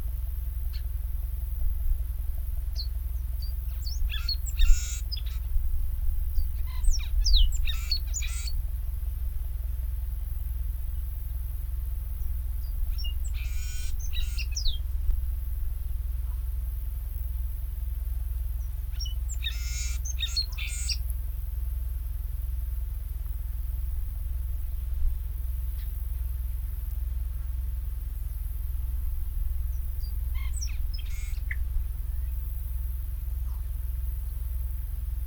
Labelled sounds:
Red-breasted Blackbird (Leistes militaris)
- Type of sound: song